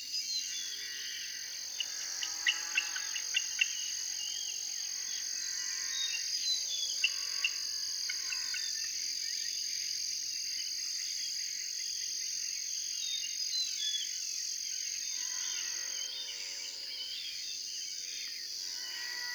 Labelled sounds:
Bald Eagle (Haliaeetus leucocephalus)
- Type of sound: call